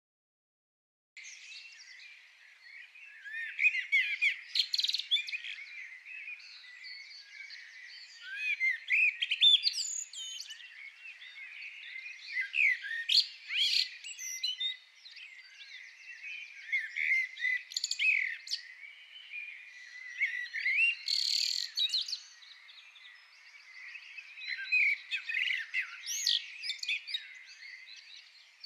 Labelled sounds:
Common Blackbird (Turdus merula)
- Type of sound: song, subsong
- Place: Peine, Niedersachsen, Germany
- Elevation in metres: 70
- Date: 2011-06-29 04:15
- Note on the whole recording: same bird as in XC443779 and probably as in XC443777 and XC443778